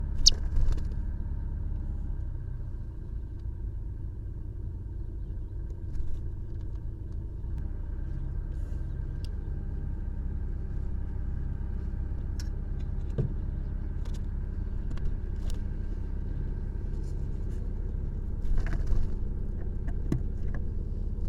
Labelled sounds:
Mangrove Warbler (Setophaga petechia)
- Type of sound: call
- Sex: male
- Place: Topolobampo, Ahome, Sinaloa, Mexico
- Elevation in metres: 0
- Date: 2020-01-08 09:00
- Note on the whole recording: bird calling in studio